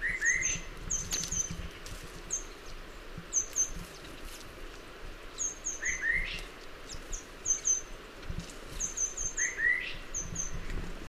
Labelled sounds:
White-browed Fulvetta (Fulvetta vinipectus)
- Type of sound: call